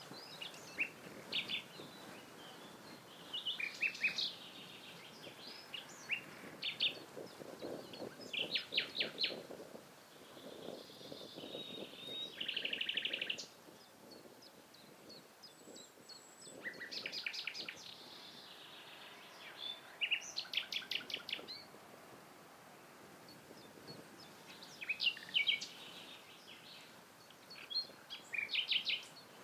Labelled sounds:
Common Nightingale (Luscinia megarhynchos)
- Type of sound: song